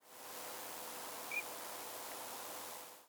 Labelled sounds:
Eurasian Teal (Anas crecca)
- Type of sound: nocturnal flight call
- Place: Tartu, Tartu City, Tartu maakond, Estonia
- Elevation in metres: 70
- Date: 2023-04-09 01:30